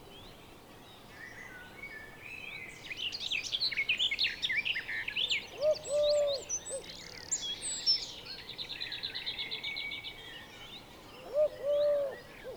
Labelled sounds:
Eurasian Collared Dove (Streptopelia decaocto)
- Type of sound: song